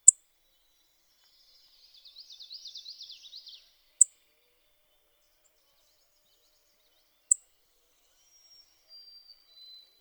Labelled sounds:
Golden-winged Warbler (Vermivora chrysoptera)
- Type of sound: call